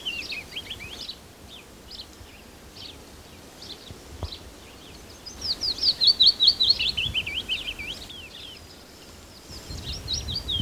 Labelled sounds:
Willow Warbler (Phylloscopus trochilus)